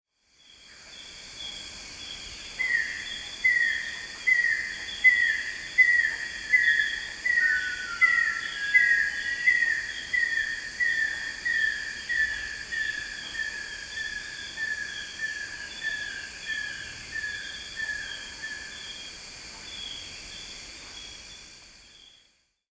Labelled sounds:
Black-throated Wren-Babbler (Turdinus atrigularis)
- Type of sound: song
- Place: Mountain Lodge, Tawau Hills, Sabah, Borneo, Malaysia
- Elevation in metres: 700
- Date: 2019-09-07 12:30